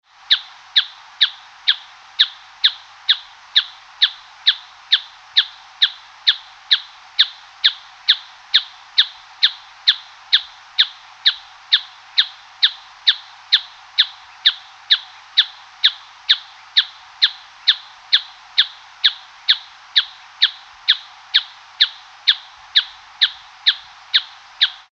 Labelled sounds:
Planalto Tapaculo (Scytalopus pachecoi)
- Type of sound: song
- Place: Misiones, Argentina
- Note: response to playback. From Birds Sounds of Southern South America by Lopez-Lanus (2008)